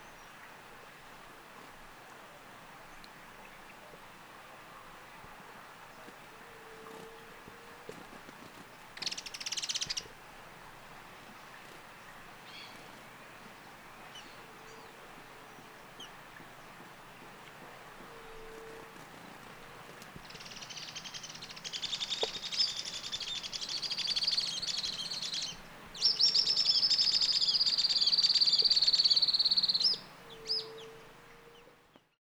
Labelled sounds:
Grey Elaenia (Myiopagis caniceps)
- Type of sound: canto